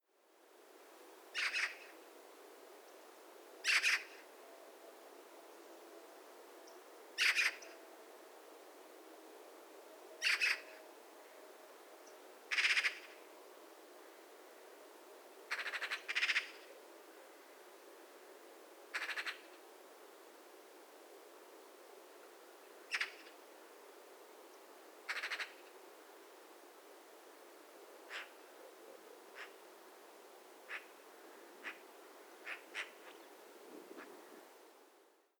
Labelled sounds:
Eurasian Magpie (Pica pica)
- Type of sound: call
- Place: Gmina Limanowa (near Limanowa), limanowski, małopolskie, Poland
- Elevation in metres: 500
- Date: 2019-08-06 07:50
- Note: Mountain town, high pass filter 350 Hz 48 dB, ZOOM H1